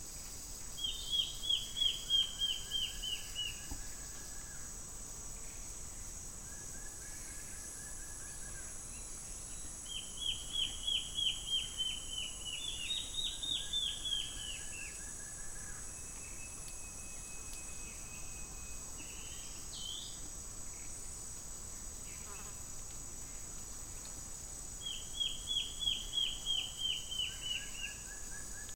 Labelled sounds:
Black-faced Antbird (Myrmoborus myotherinus)
- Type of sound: song